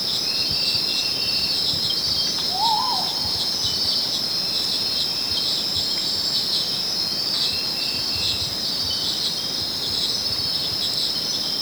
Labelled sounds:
Spectacled Owl (Pulsatrix perspicillata)
- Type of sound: call